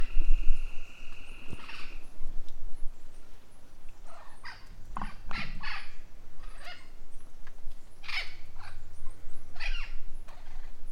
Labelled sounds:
Yellow-eared Parrot (Ognorhynchus icterotis)
- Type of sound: call
- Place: RNN El Loro Orejiamarillo, Jardin, Antioquia, Colombia
- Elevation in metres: 2000
- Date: 2018-08-30 08:30